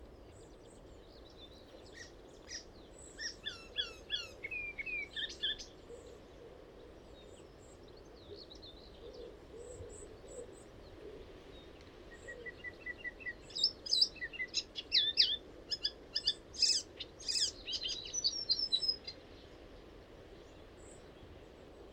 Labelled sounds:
Icterine Warbler (Hippolais icterina)
- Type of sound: song
- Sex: male
- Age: adult
- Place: Great Britain (near Kilnsea), East Riding of Yorkshire, England, United Kingdom
- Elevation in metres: 10
- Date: 2020-05-30 14:00
- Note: - Noise reduction filter applied - Bird was singing from 5m tall willows in garden - Sunny and force 3 east wind